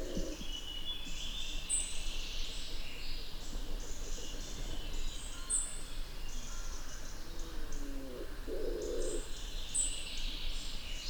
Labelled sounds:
Common Wood Pigeon (Columba palumbus)
- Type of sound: song